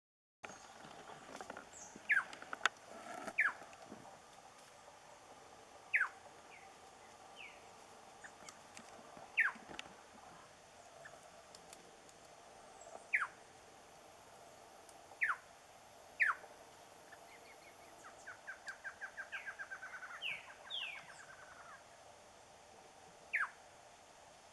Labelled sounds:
Rosy Thrush-tanager (Rhodinocichla rosea)
- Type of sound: song
- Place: Libano, Tolima, Colombia
- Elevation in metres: 1600
- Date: 2014-09-11 16:00
- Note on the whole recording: Couple nesting in understory, small patch of pine forest Colombian, Central Andes, Colombia. Pareja anidando en sotobosque, pequeño parche de bosque de pino Colombiano, Andes Centrales, Colombia